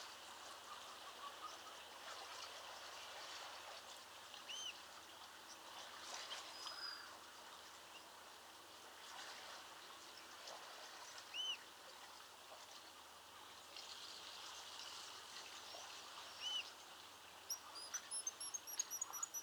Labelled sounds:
Black Guillemot (Cepphus grylle)